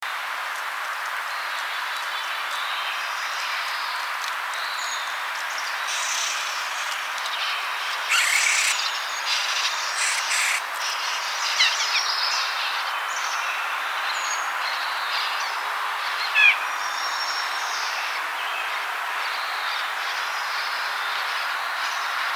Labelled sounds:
White-breasted Nuthatch (Sitta carolinensis)
- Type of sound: begging call, call, hatchling or nestling
- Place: Kelley Point Park, North Portland, Multnomah County, Oregon, United States
- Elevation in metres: 10
- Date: 2019-06-02 14:06